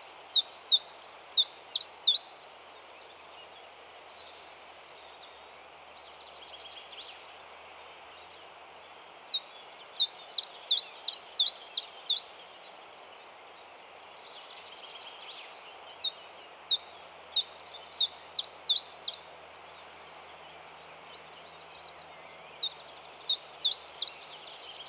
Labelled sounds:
Common Chiffchaff (Phylloscopus collybita)
- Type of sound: song